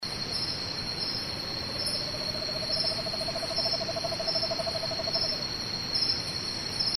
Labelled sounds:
Long-tufted Screech Owl (Megascops sanctaecatarinae)
- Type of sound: song
- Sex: male
- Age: adult
- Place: Guaraní Department, Misiones Province, Argentina
- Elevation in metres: 420
- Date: 2020-04-01 22:00